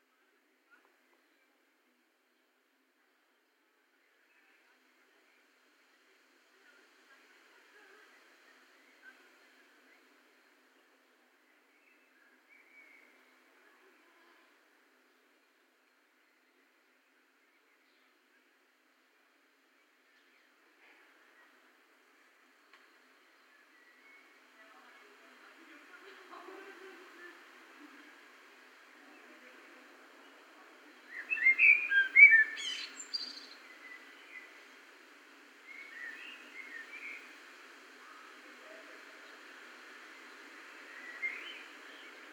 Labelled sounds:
Common Blackbird (Turdus merula)